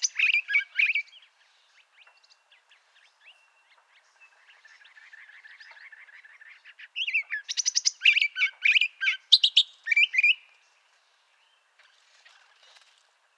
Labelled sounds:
Curve-billed Thrasher (Toxostoma curvirostre)
- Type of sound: song